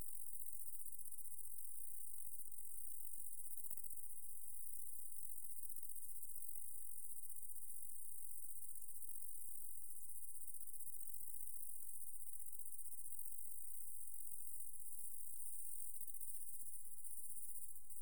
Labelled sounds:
Great Green Bush-cricket (Tettigonia viridissima)
- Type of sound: calling song